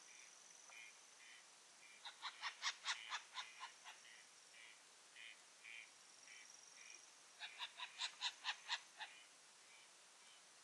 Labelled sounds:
Short-eared Owl (Asio flammeus)
- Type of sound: alarm call
- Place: Lawki Swamp, Biebrzanski NP, Gmina Trzcianne (near Stójka), moniecki, podlaskie, Poland
- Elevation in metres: 100
- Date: 2020-06-30 23:10
- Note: swamp